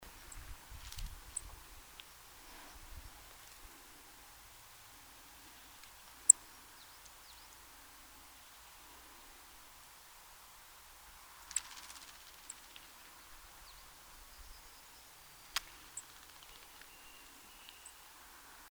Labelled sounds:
Song Thrush (Turdus philomelos)
- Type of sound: flight call
- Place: Gmina Olszanica (near Bóbrka), Lesko County, Podkarpackie Voivodeship, Poland
- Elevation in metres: 360
- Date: 2011-03-30 04:00